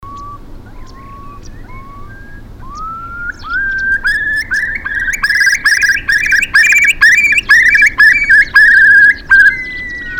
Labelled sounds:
Eurasian Curlew (Numenius arquata)
- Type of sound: call, flight call, song
- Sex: male
- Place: Dervaig, Argyll and Bute, Scotland, United Kingdom
- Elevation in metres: 10
- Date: 2008-04-19
- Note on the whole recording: Curlew display flight ... parabolic